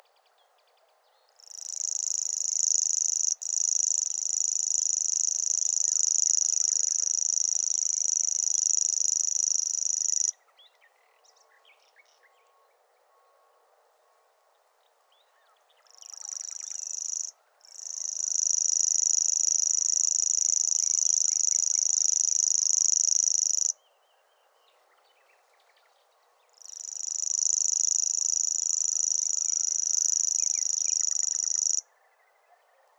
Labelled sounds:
Common Grasshopper Warbler (Locustella naevia)
- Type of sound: song
- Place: Dune blanche (near Merville-Franceville-Plage), Calvados, Normandy, France
- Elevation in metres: 0
- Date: 2024-04-29 19:56